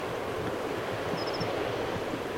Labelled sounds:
Dunnock (Prunella modularis)
- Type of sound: call
- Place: Glatved Beach, Norddjurs Municipality, Central Denmark Region, Denmark
- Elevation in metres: 0
- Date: 2016-11-13 15:00